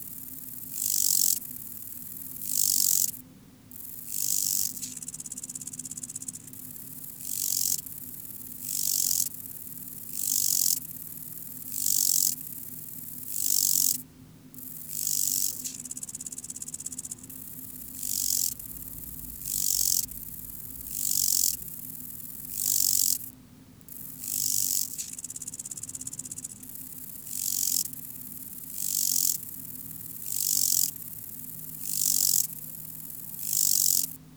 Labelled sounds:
Lesser Marsh Grasshopper (Chorthippus albomarginatus)
- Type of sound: courtship song